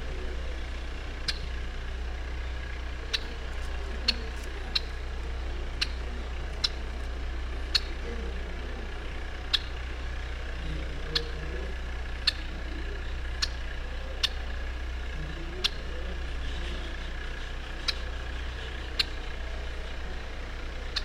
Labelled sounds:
Hooded Oriole (Icterus cucullatus)
- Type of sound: call